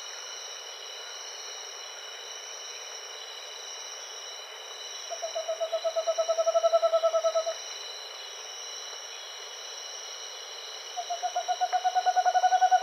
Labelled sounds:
Black-capped Screech Owl (Megascops atricapilla)
- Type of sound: song
- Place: Ubatuba, SP. Folha Seca, Brazil
- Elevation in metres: 10
- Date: 2011-07-16 18:30